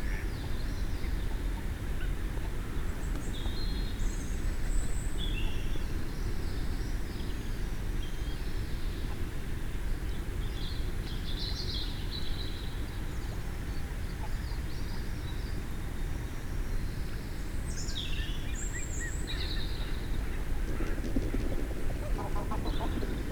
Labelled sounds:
Greylag Goose (Anser anser)
- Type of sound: call